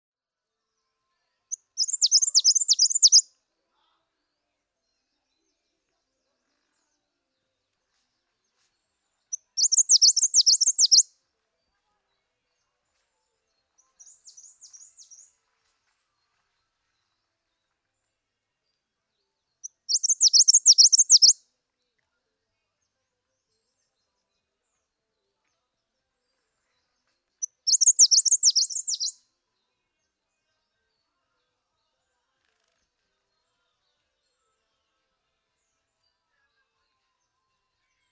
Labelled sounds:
Blyth's Leaf Warbler (Phylloscopus reguloides)
- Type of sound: song
- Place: Tungnath, Uttarakhand, India
- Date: 2019-04-21 5:42